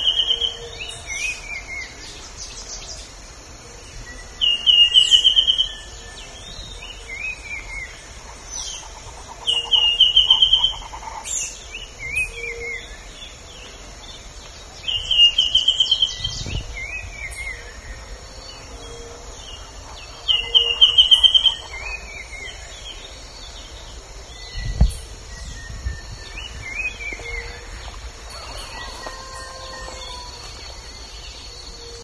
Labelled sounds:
Recurve-billed Bushbird (Clytoctantes alixii)
- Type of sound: song